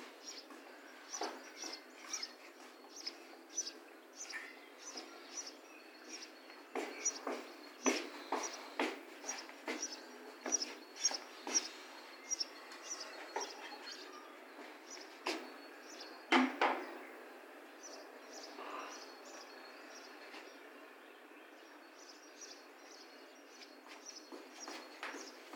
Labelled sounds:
House Sparrow (Passer domesticus)